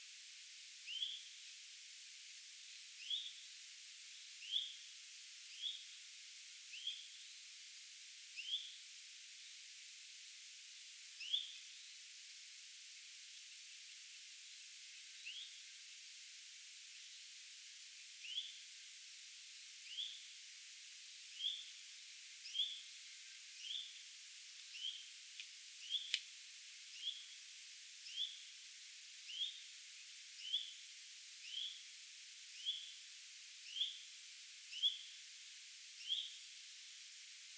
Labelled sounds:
Common Chiffchaff (Phylloscopus collybita)
- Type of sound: call